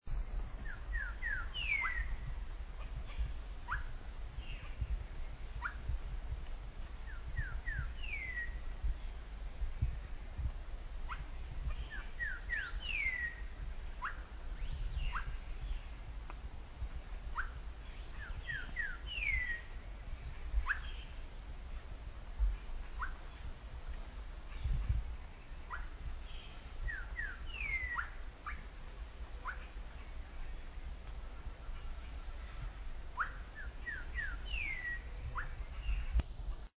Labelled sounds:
Blue-grey Saltator (Saltator coerulescens)
- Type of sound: song
- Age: adult
- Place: Camp Site Sepriato2, Cusco, coordinates-11.49, -72.47, Peru
- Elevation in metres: 400
- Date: 2007-07-22 09:00
- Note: Songs of a saltator in riparian forest